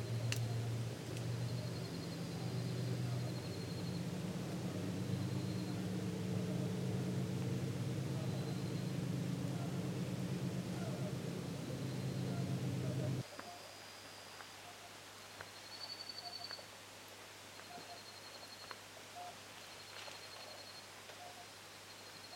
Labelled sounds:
Bronze-winged Courser (Rhinoptilus chalcopterus)
- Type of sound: call